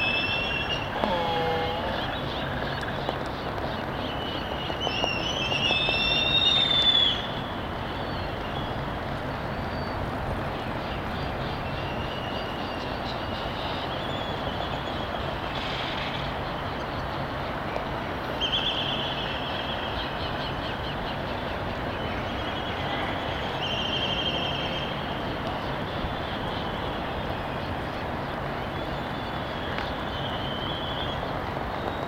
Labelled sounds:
Laysan Albatross (Phoebastria immutabilis)